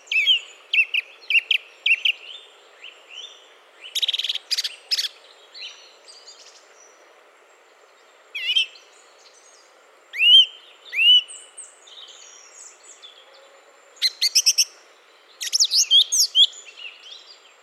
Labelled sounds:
Song Thrush (Turdus philomelos)
- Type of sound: song